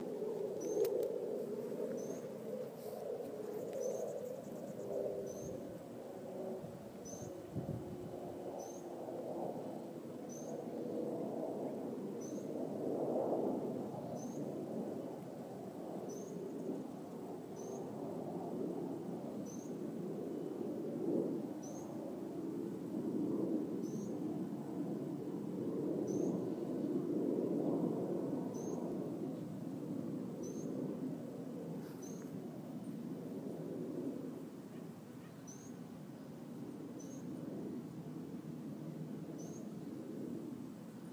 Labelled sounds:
Northern Mockingbird (Mimus polyglottos)
- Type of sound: call
- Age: juvenile
- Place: Monrovia, Los Angeles County, California, United States
- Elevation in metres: 220
- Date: 2012-08-12 16:45
- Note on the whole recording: recorded with an iPhone